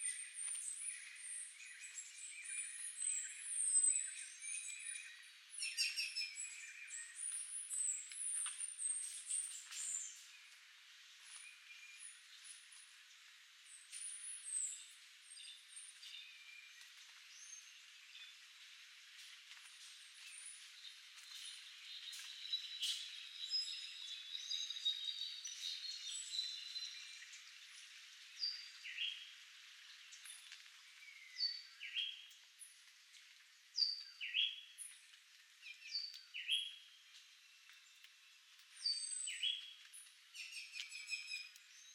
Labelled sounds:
Singing Quail (Dactylortyx thoracicus)
- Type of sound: song